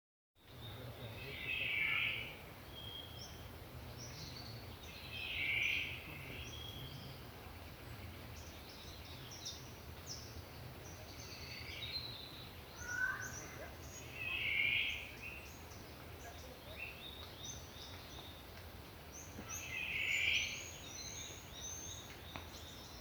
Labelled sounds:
Black-fronted Bushshrike (Chlorophoneus nigrifrons)
- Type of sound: alarm call
- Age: adult
- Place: Sawmill Campsite (Magamba Forest Reserve) (near Gologolo), Lushoto, Tanga Region, Tanzania
- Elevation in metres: 1900
- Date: 2021-08-10 13:30